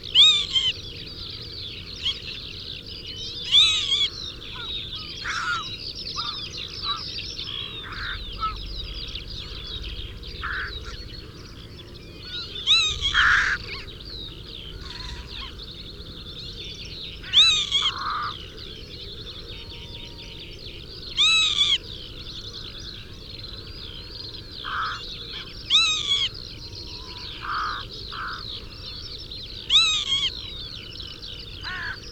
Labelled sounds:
Northern Lapwing (Vanellus vanellus)
- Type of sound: call, flight call
- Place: Ryedale District (near West Lutton), North Yorkshire, England, United Kingdom
- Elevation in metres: 120
- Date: 2008-05-18 06:50
- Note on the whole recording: Lapwing call soundscape ... not filtered ... mics to minidisk ... background noise ... taken from extended recording